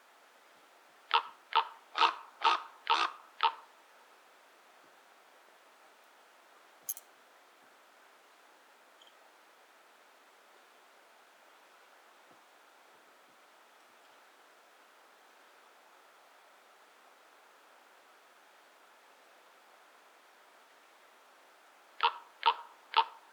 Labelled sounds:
Northern Raven (Corvus corax)
- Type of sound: call
- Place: Smolnik, Bieszczady Mountains, Poland
- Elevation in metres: 550
- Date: 2020-03-15 10:50